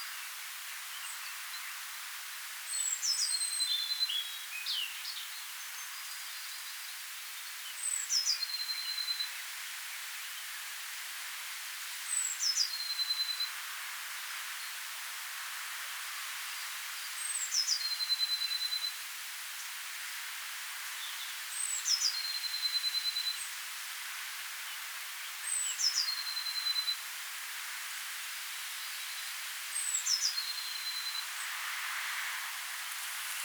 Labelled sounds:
Eurasian Blue Tit (Cyanistes caeruleus)
- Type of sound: song